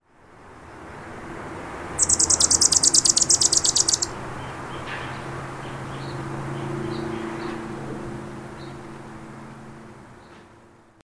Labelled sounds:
Anna's Hummingbird (Calypte anna)
- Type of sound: chatter
- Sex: male
- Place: Seneca St, Tucson, Pima County, Arizona, United States
- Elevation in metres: 750
- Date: 2021-10-03 08:38
- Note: Immature male (with incomplete gorget). This call is most often given in flight but in this instance was delivered from a perch. Same individual as XC678282